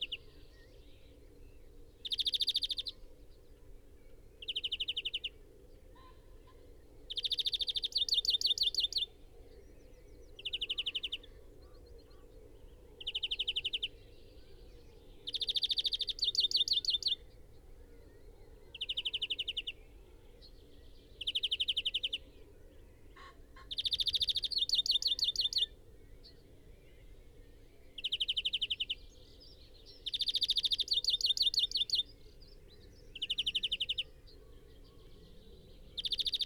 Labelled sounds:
European Greenfinch (Chloris chloris)
- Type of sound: song